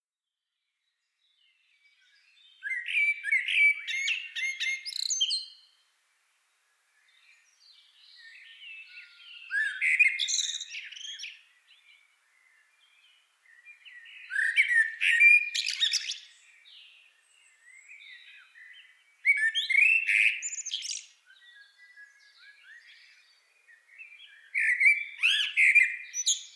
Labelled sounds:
Common Blackbird (Turdus merula)
- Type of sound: song
- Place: Essen-Werden, Ruhrgebiet, Nordrhein-Westfalen, Germany
- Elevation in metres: 80
- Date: 2018-03-25 06:21